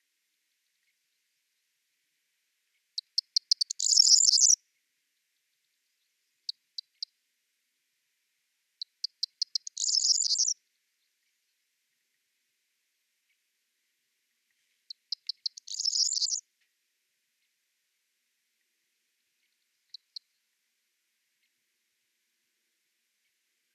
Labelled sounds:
Corn Bunting (Emberiza calandra)